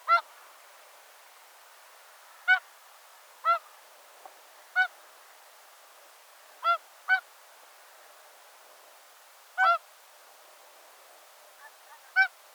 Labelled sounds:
Whooper Swan (Cygnus cygnus)